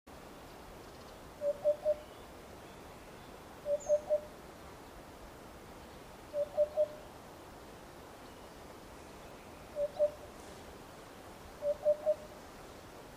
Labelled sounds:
Eurasian Hoopoe (Upupa epops)
- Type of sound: song
- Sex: male
- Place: observatorio del acebrón, el rocío, huelva, andalucía, Spain
- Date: 2015-06-15
- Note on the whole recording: En este lugar se encuentra un gran palacio construído en la primera mitad del siglo XX. El entorno natural es un gran fragmento de bosque mediterráneo y pinar con un arroyo alrededor del cual crecen árboles típicos de ribera, helechos y lianas